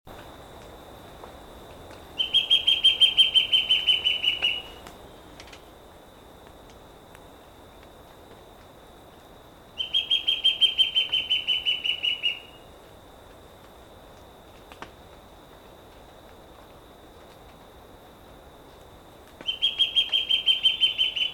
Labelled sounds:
Western Fire-eye (Pyriglena maura)
- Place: PNN Cueva de los Guácharos, Colombia
- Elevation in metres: 1810
- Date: 2000-01-11